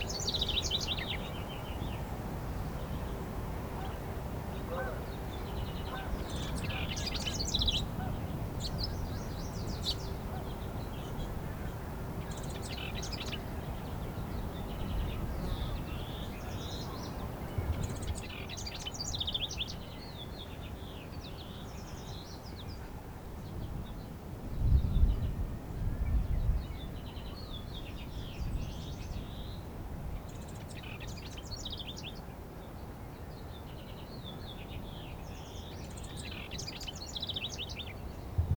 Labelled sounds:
House Wren (Troglodytes aedon)
- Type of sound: song